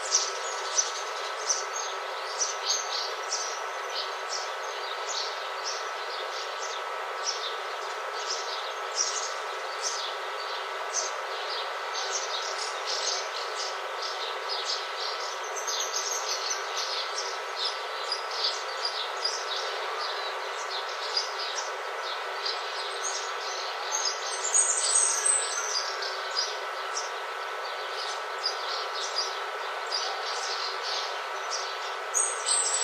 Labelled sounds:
Little Swift (Apus affinis)
- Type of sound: flight call